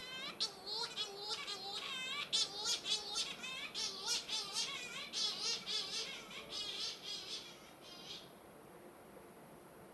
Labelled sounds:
Cory's Shearwater (Calonectris borealis)
- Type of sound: call
- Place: Pico, Açores, Portugal
- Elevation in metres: 650
- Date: 2015-08-10 22:10
- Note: Precise location on the island not known. The recording was made with the ChirpOMatic iPhone app